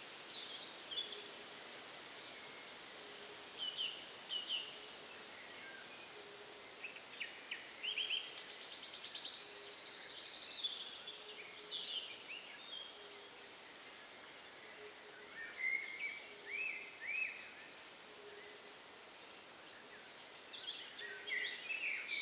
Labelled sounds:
Wood Warbler (Phylloscopus sibilatrix)
- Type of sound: song